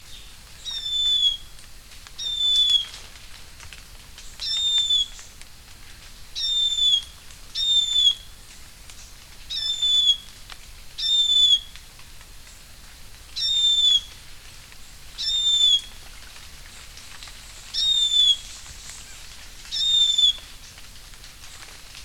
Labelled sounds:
Unicolored Antwren (Myrmotherula unicolor)
- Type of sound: song
- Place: Itapoá - Volta Velha, Santa Catarina, Brazil
- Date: 2004-08-10 08:30
- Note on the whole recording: ID certainty 100%. (Archiv. tape 334 side A track 16 seq. B)